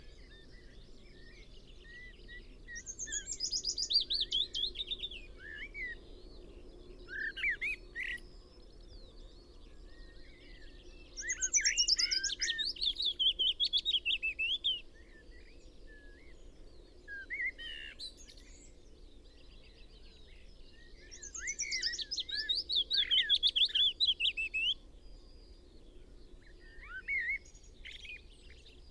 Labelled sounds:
Willow Warbler (Phylloscopus trochilus)
- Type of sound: song
- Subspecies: trochilus
- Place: Ryedale District, (near Weaverthorpe), North Yorkshire, England, United Kingdom
- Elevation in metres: 100
- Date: 2019-06-01 05:21